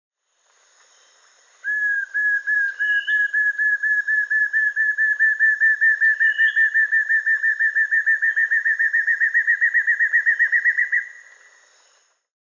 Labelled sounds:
Black-and-yellow Broadbill (Eurylaimus ochromalus)
- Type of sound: song
- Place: Danum Valley Field Centre, Danum Valley, Sabah, Borneo, Malaysia
- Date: 2017-02-17 15:45